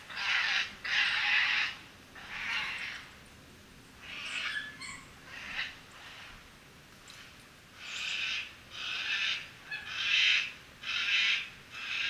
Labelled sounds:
Yellow-tailed Black Cockatoo (Zanda funerea)
- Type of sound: call